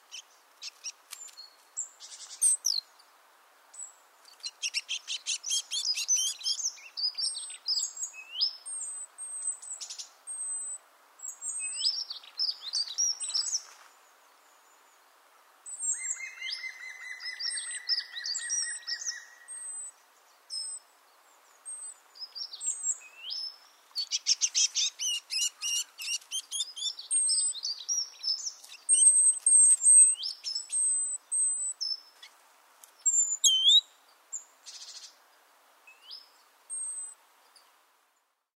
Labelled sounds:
Great Tit (Parus major)
- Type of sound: call